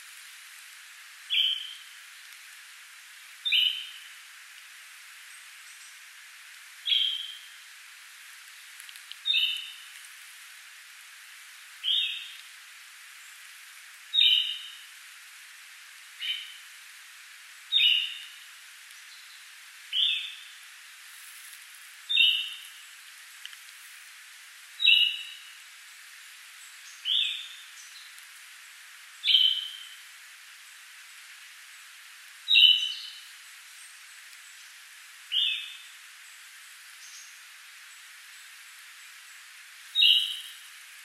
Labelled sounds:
Siberian Thrush (Geokichla sibirica)
- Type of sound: song
- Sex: male
- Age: adult
- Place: Sakata, Yamagata, Japan
- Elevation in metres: 60
- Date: 2021-05-18 17:30
- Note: Slightly amplified + HighPass filter